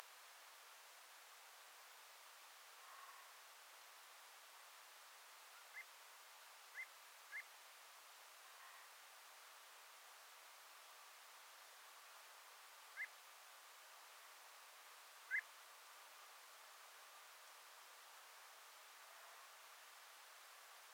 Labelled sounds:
Pied Avocet (Recurvirostra avosetta)
- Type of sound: nocturnal flight call
- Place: North Norfolk District (near Northrepps), Norfolk, England, United Kingdom
- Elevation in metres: 50
- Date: 2020-04-26 02:30